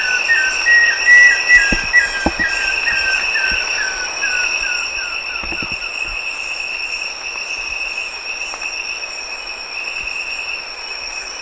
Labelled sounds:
Chocolate-backed Kingfisher (Halcyon badia)
- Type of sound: song